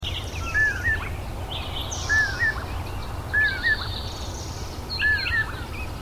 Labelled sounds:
Common Poorwill (Phalaenoptilus nuttallii)
- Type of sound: song
- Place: Manitou Springs, CO, United States
- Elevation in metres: 2000
- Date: 2009-06-28